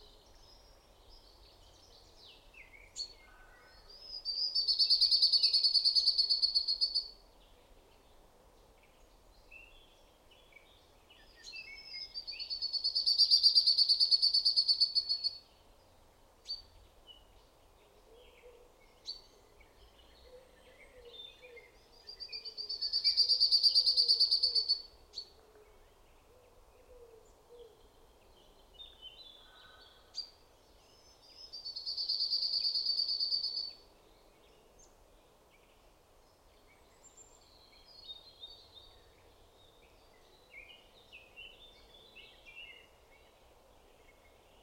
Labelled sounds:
Common Chaffinch (Fringilla coelebs)